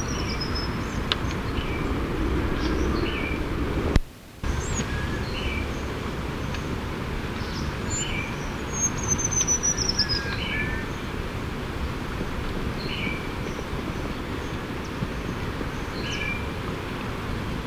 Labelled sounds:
Bluish Flowerpiercer (Diglossa caerulescens)
- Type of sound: call, song
- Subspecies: media
- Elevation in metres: 2100
- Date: 1991-10-31 06:30